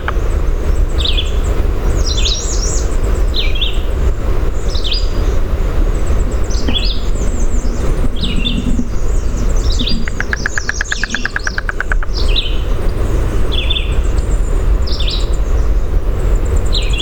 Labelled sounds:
Yellow-billed Cuckoo (Coccyzus americanus)
- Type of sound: call